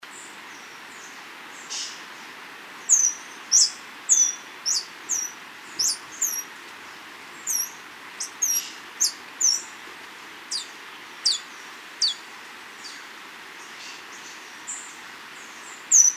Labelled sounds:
Scale-throated Hermit (Phaethornis eurynome)
- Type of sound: call
- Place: Serra dos Orgaos National Park. Teresopolis, Brazil
- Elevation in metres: 1400
- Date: 1999-06-29 08:00
- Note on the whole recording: montane forest - lek - birds singing and chasing each other